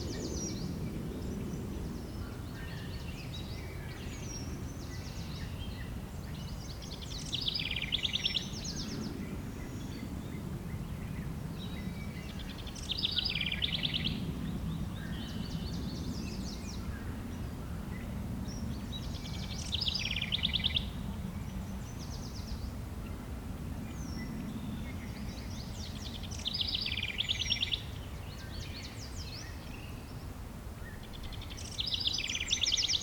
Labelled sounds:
House Wren (Troglodytes aedon)
- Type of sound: song